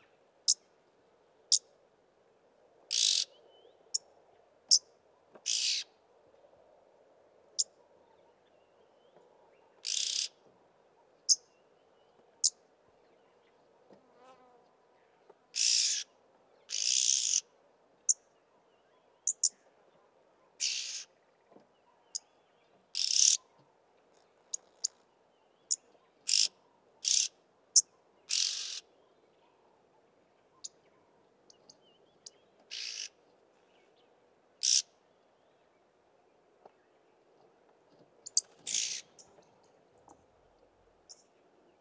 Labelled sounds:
Red-billed Oxpecker (Buphagus erythrorynchus)
- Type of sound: song
- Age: juvenile
- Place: Makana Local Municipality (near KwaNdwanyana), Western District, Eastern Cape, South Africa
- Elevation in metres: 130
- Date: 2021-05-04 10:30
- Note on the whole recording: Bird seen calling from an Acacia tree on the edge of a farm dam near two giraffe. No other oxpeckers were seen in the vicinity